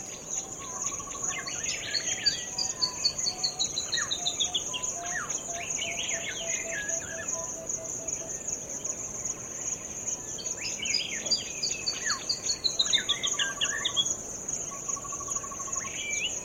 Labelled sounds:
Olive Sunbird (Cyanomitra olivacea)
- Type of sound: call, song
- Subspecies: changamwensis
- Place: Sandarusi House, Tiwi, Kwale, South Coast, Kenya
- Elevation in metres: 10
- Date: 2012-10-26 07:00